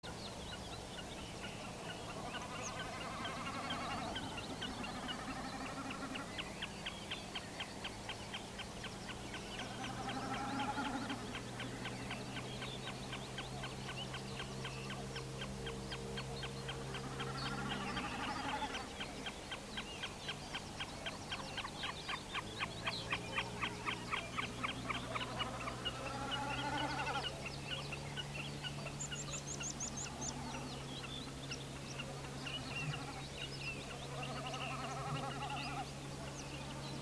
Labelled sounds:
Common Snipe (Gallinago gallinago)
- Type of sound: call, duet, song
- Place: Petropavlovo, Kilemarskiy Rayon, Respublika Mariy El, Russian Federation
- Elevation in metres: 90
- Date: 2019-05-05 06:30